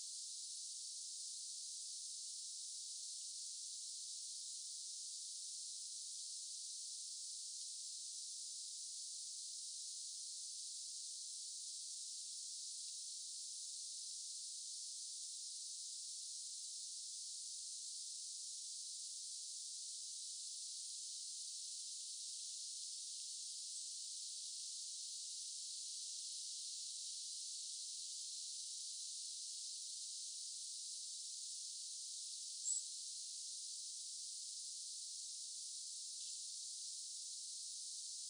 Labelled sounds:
Coal Tit (Periparus ater)
- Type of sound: call